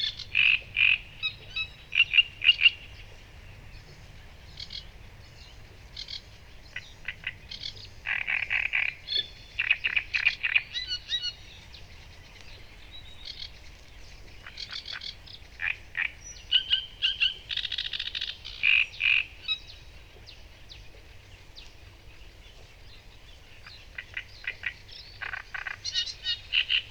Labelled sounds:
Great Reed Warbler (Acrocephalus arundinaceus)
- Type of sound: song